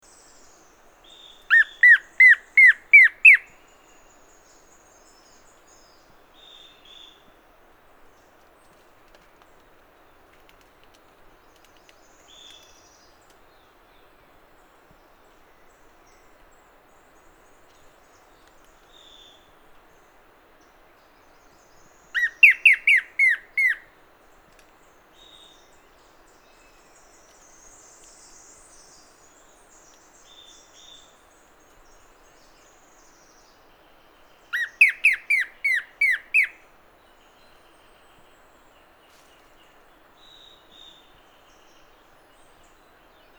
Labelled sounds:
Blackish Antbird (Cercomacroides nigrescens)
- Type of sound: song
- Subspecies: aequatorialis
- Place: Santa Cecilia track, above Paquisha, Zamora-Chinchipe, Ecuador
- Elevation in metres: 1630
- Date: 2011-08-08 06:20